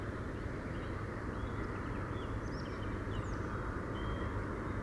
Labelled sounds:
Western Yellow Wagtail (Motacilla flava)
- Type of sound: nocturnal flight call
- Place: Saint-Junien, Haute-Vienne, Nouvelle-Aquitaine, France
- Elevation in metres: 220
- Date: 2022-04-18 05:52